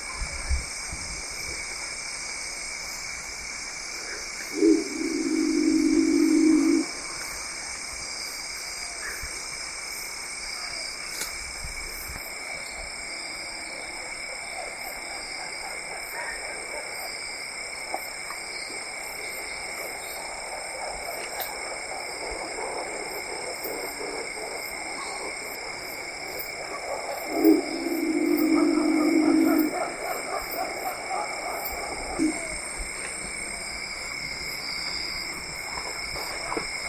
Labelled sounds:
Cinnamon-bellied Imperial Pigeon (Ducula basilica)
- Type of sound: song